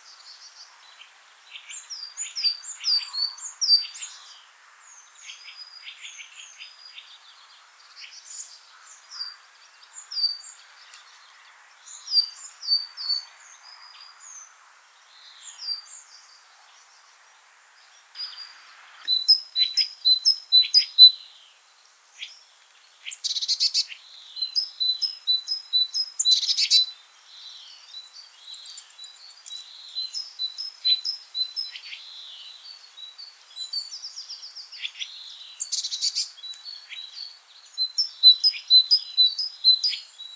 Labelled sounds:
Great Tit (Parus major)